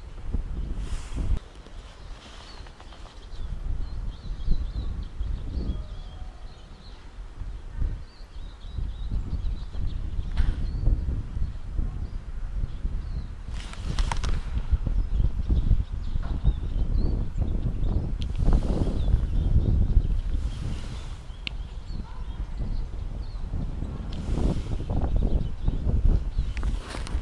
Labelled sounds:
Eurasian Siskin (Spinus spinus)